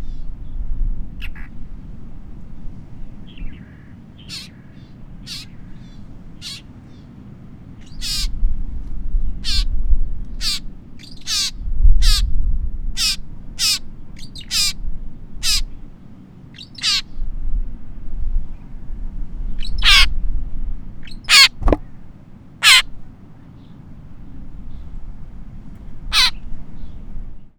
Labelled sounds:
Espanola Mockingbird (Mimus macdonaldi)
- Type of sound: call